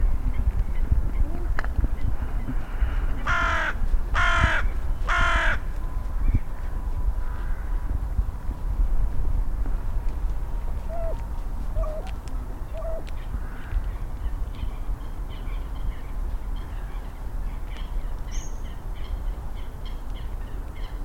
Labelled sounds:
Carrion Crow (Corvus corone)
- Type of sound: call
- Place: Kreuzlingen, Kreuzlingen, Thurgau, Switzerland
- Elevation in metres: 400
- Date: 2016-12-23 18:30
- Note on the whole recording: A group of carrion crows assembling in several spread out large trees in a park Landscape around sunset. This seems to be a pre-roosting place. Most of them were carrion crows, but there were also some rooks around, though they might not be on the recording. The crows were making a diverse collection of their usual calls, as well as quite a variety of more unusual calls, mostly quite short and quieter than the usual common calltype. I've been standing directly under one of the large trees with some of the crows sitting directly above me, where I pointed a Sennheiser ME67 shotgun microphone, and several other groups of crows in the sourrounding trees. Due to the trees beeing some distance away from each other and due to the directionality of the microphone, it can be heard in the recording which of the crows were calling from the tree where I was standing, and which called from other trees. It can be heard that often there's a long gap where no crow calls, but as soon as one of them starts calling several others immediately respond, usually those sitting in the same tree. Afterwards a long gap follows again. From time to time some of the crows changed trees and their wingsounds can be heard. Shortly after the recording they collectively flew away, presumably to their roost or another pre-roost